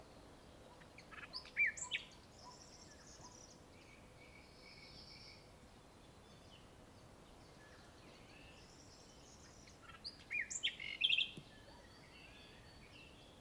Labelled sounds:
Common Nightingale (Luscinia megarhynchos)
- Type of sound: song
- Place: Gmina Bojanowo (near Gościejewice), Powiat rawicki, Wielkopolskie, Poland
- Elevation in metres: 100
- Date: 2021-06-21 06:30
- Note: Small mixed wood patch in farmland. Recorder Zoom H1n. No edit